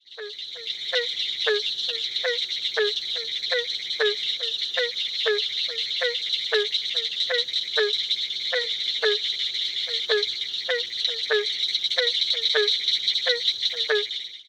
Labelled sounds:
Barking Treefrog (Dryophytes gratiosus)
- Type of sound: advertisement call
- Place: Tallahassee, Leon County, Florida, United States
- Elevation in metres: 10
- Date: 2022-05-22 23:09